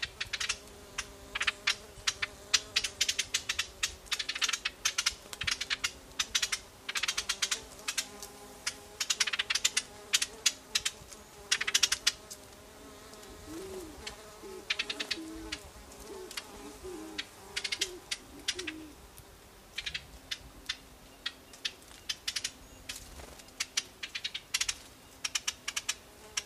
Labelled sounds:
Bar-winged Wood Wren (Henicorhina leucoptera)
- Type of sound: alarm call